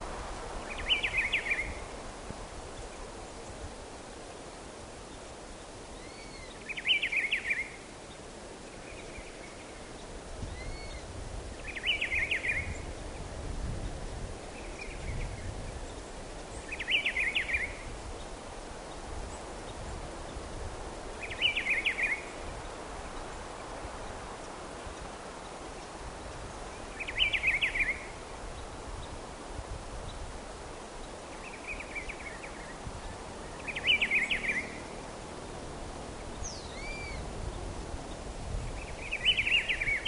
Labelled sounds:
Rufous-browed Peppershrike (Cyclarhis gujanensis)
- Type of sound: song
- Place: Jinotega, Nicaragua
- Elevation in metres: 1400
- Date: 2014-01-22 10:00
- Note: Recorded in a pine oak forest, the bird was at 3 meters in a pine tree, a second bird answerd at the end of the recording in the background